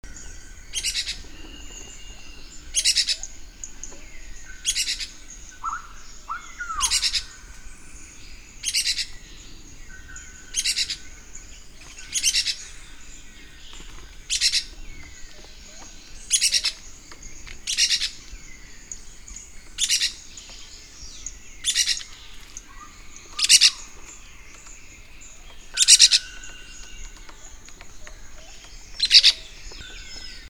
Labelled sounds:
White-spotted Woodpecker (Veniliornis spilogaster)
- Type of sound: call
- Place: Serra do Mar State Park. Santa Virgínia, Brazil
- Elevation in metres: 900
- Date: 2001-10-26 08:16
- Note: montane forest - calls after playback by bird recorded in XC85481